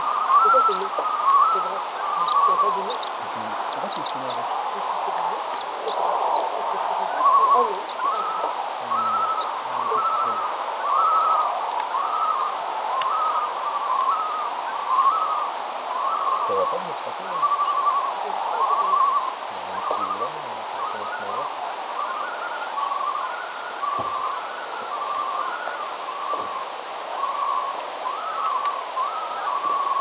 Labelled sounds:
Goldcrest (Regulus regulus)
- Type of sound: call
- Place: Southern Region, Iceland
- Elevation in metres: 200
- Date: 2018-08-17 07:30